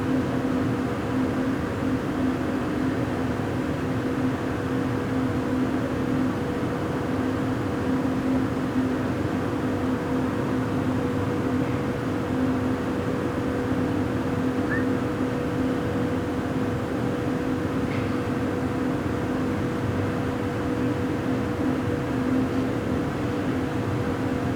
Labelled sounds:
Black-crowned Night Heron (Nycticorax nycticorax)
- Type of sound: nocturnal flight call